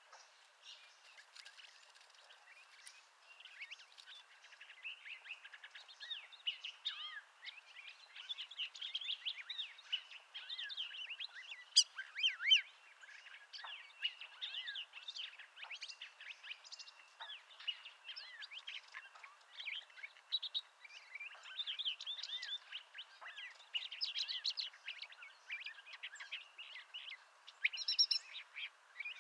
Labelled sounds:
Curve-billed Thrasher (Toxostoma curvirostre)
- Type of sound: song